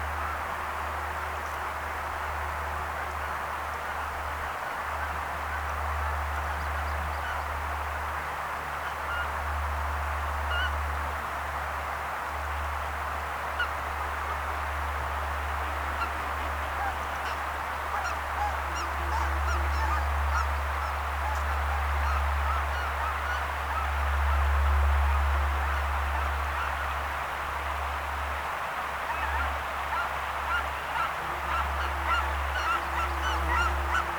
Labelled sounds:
Lesser White-fronted Goose (Anser erythropus)